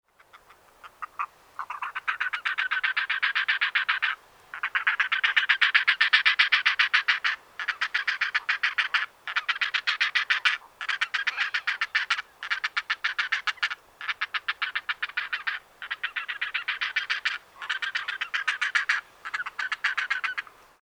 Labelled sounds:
Grey Heron (Ardea cinerea)
- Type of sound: call
- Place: Nosy Ve, Madagascar
- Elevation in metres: 0
- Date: 2019-08-06
- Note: juvenile in breeding colony